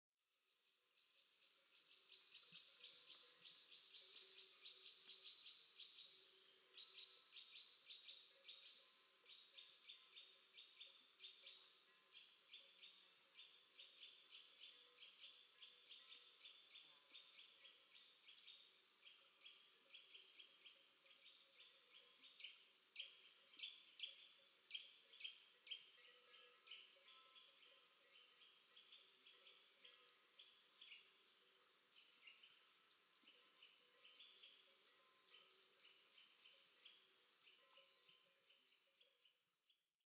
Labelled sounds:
Eurasian Nuthatch (Sitta europaea)
- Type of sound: call
- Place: Baztan, Navarra, Navarra, Spain
- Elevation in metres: 850
- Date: 2021-08-13 13:30
- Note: Aggressive behaviour between two birds